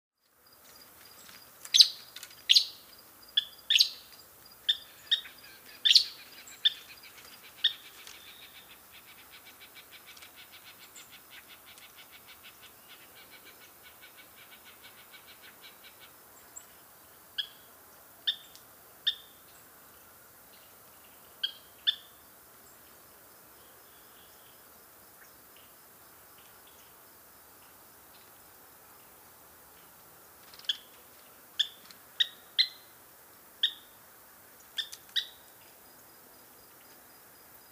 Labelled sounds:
Couch's Kingbird (Tyrannus couchii)
- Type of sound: call, flight call
- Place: Santa Ana National Wildlife Refuge, Texas, United States
- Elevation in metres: 30
- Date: 2016-12-20 16:34
- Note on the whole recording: three, flight at 0:53